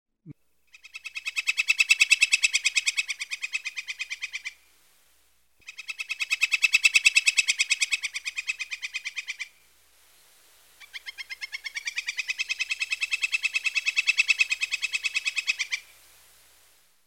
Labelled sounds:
Northern Flicker (Colaptes auratus)
- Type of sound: call
- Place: North Billings (near Medora), Billings County, North Dakota, United States
- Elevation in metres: 700
- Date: 1993-06-19 07:30